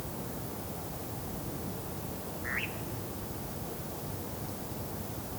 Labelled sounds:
European Nightjar (Caprimulgus europaeus)
- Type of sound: flight call, nocturnal flight call
- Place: Amersfoort, Amersfoort, Utrecht, Netherlands
- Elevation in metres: 30
- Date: 2021-07-18 04:07